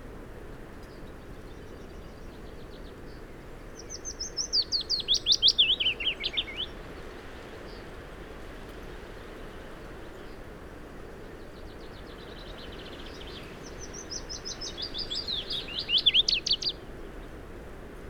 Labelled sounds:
Willow Warbler (Phylloscopus trochilus)
- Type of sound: song